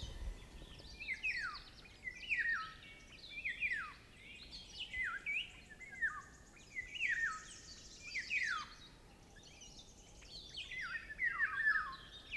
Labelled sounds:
Eurasian Golden Oriole (Oriolus oriolus)